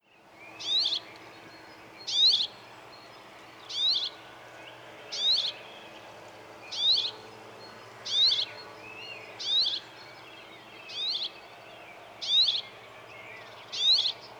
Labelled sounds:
Rock Sparrow (Petronia petronia)
- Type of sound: song
- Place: Cordes-sur-Ciel, Tarn, Occitanie, France
- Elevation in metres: 240
- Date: 2021-04-10 19:50